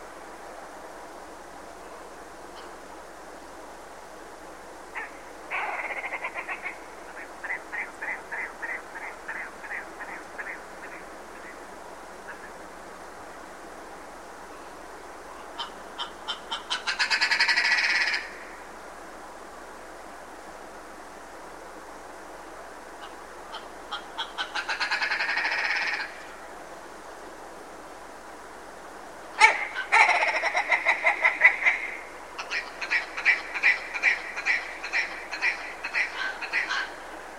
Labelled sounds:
Willow Ptarmigan (Lagopus lagopus)
- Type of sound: song